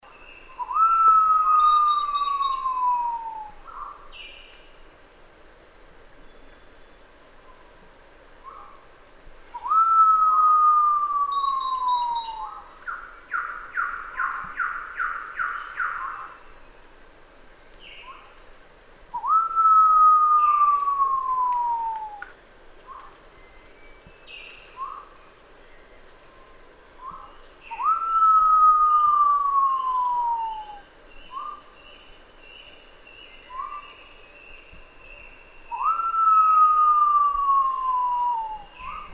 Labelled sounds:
Pheasant Pigeon (Otidiphaps nobilis)
- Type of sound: song
- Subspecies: nobilis
- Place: Batanta Island, Papua Barat, Indonesia
- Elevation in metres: 150
- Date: 2009-07-23 09:20